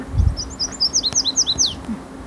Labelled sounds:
Mangrove Warbler (Setophaga petechia)
- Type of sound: song
- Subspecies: gundlachi
- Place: Cayo Paredon Grande, Cuba
- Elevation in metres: 0
- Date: 2017-03-26 11:19